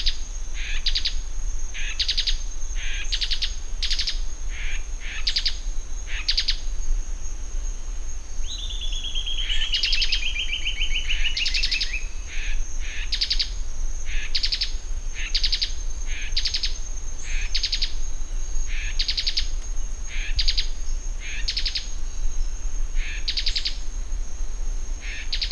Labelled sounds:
Cinereous Antshrike (Thamnomanes caesius)
- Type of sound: call